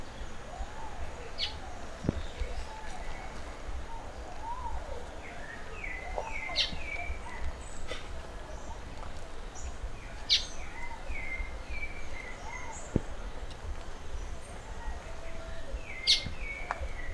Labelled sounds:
Crimson-backed Tanager (Ramphocelus dimidiatus)
- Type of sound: call
- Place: near La Minca below RNA El Dorado, Sierra de Santa Marta, Magdalena, Colombia
- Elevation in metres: 800
- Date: 2016-04-03 09:00